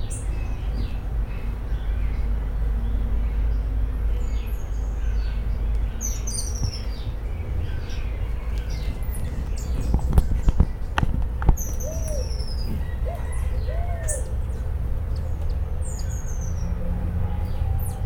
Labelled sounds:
Pale-vented Pigeon (Patagioenas cayennensis)
- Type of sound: song